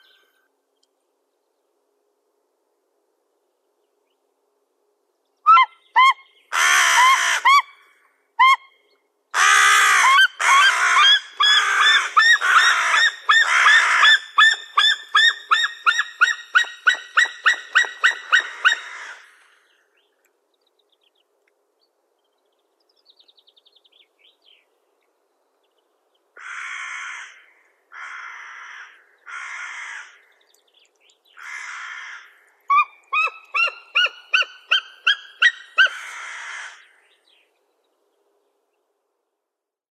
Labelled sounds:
White-tailed Eagle (Haliaeetus albicilla)
- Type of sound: alarm call